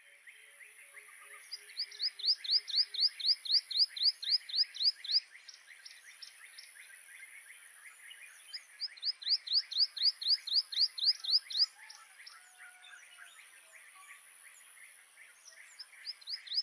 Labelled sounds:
Lemon-bellied Crombec (Sylvietta denti)
- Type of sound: song
- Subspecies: hardyi
- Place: Valley NE of Coyah, Guinea
- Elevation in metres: 110
- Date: 2016-09-04 08:00
- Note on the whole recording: Singing from top of a small vine-covered tree on edge of farmland